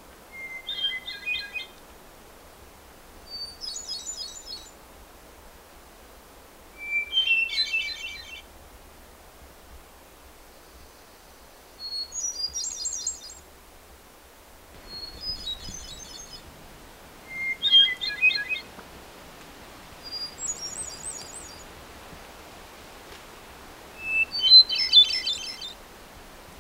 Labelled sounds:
Hermit Thrush (Catharus guttatus)
- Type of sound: song